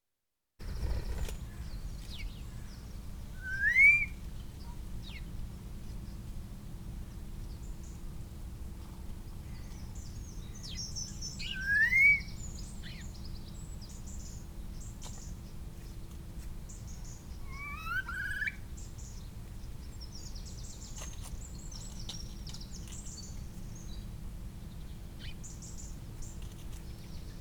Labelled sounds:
Common Starling (Sturnus vulgaris)
- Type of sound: call, song
- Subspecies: vulgaris
- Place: Ryedale District (near Helperthorpe), North Yorkshire, England, United Kingdom
- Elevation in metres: 80
- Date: 2018-10-20 07:23
- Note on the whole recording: Starling song ... call ... not filtered ... lavalier mics clipped to sandwich box ... background noise